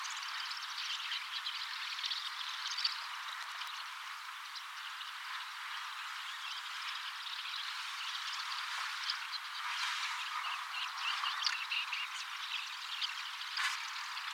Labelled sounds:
Raimondi's Yellow Finch (Sicalis raimondii)
- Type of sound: song
- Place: Cuya, Arica, Región de Tarapacá, Chile
- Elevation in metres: 110
- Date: 2016-12-15 14:00